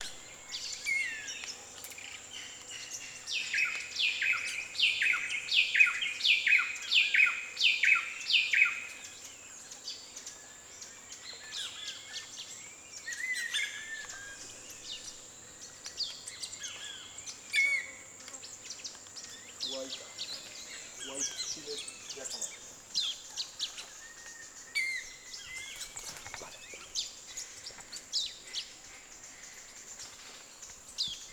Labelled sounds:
Cinnamon Attila (Attila cinnamomeus)
- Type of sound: call
- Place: Reserva Natural Playa Guio, San José del Guaviare, Guaviare, Colombia
- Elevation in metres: 180
- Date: 2013-07-02 10:34
- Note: ID accurancy: 100%. Habitat: Second growth lowland forest. Code: 1081. TASCAM DR 100 MKII with internal mic